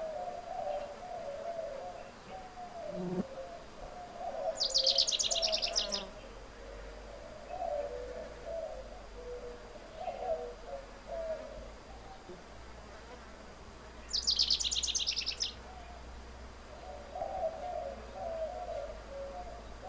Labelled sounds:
Rufous-crowned Sparrow (Aimophila ruficeps)
- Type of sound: song